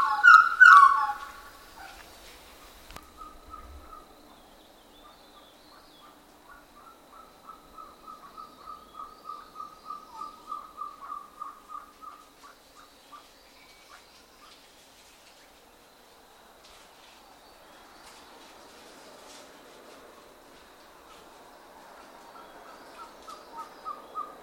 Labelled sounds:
Red-breasted Partridge (Arborophila hyperythra)